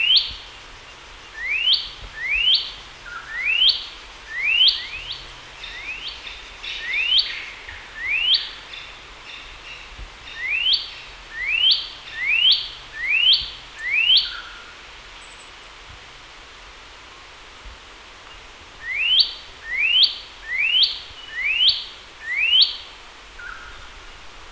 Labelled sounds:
Leaden Flycatcher (Myiagra rubecula)
- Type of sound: call